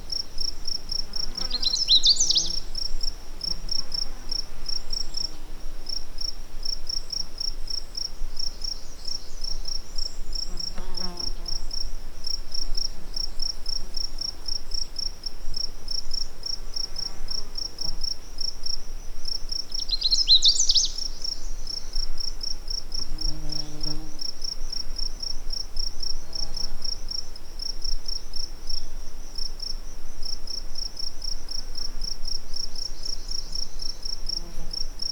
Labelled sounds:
Canada Warbler (Cardellina canadensis)
- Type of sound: song